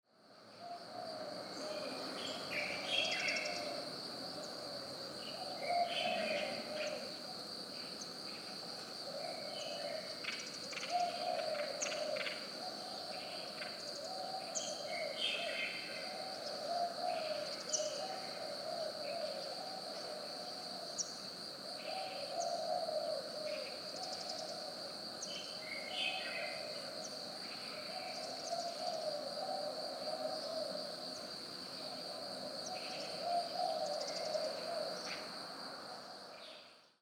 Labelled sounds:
Grey Wagtail (Motacilla cinerea)
- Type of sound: call, flight call
- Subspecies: cinerea
- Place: Tianlin Community, Shanghai, China
- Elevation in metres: 10
- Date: 2022-09-24 05:39